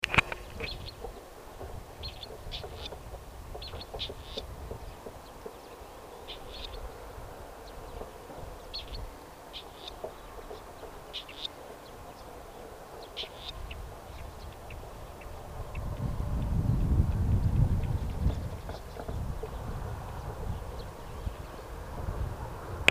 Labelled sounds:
Daurian Partridge (Perdix dauurica)
- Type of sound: call
- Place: Haixi Mengguzuzangzuzizhizhou, Qinghai Sheng, China
- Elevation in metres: 3100
- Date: 2010-05-05 16:30